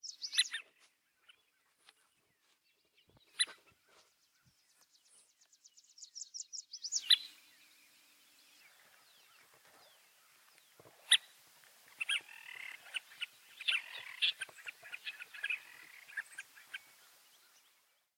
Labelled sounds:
Scissor-tailed Flycatcher (Tyrannus forficatus)
- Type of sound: song
- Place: Ashland City, Cheatham County, Tennessee, United States
- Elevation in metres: 120
- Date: 2015-05-30 07:00
- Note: Recorded from a perch on a telephone wire approx 25ft from ground, approx 25ft away. Edited to remove background noise and edited for length